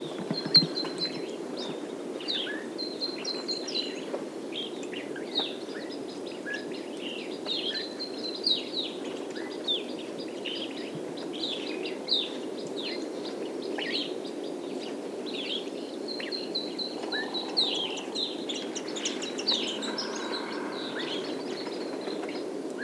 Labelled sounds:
Evening Grosbeak (Hesperiphona vespertina)
- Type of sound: call, flight call
- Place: Grassy Hollow, Angeles National Forest, Los Angeles County, California, United States
- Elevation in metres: 2200
- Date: 2020-01-25 07:59
- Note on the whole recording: Type 1 and type 2 evening grosbeak flight calls, trills, and other vocalizations. Type 2 red crossbills were also singing during the recording. Habitat: open Jeffrey pine and white fir forest. Equipment: Sony PCM-M10, Sennheiser ME62, and a Telinga 22 inch parabola hand-held